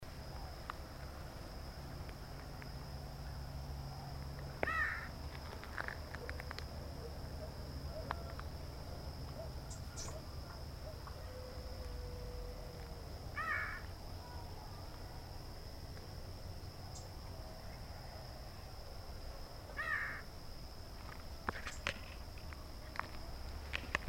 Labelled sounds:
Barred Antshrike (Thamnophilus doliatus)
- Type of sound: call
- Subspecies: intermedius
- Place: El Tizatillo, near Tegucigalpa, Honduras
- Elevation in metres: 1300
- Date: 2015-09-09 16:00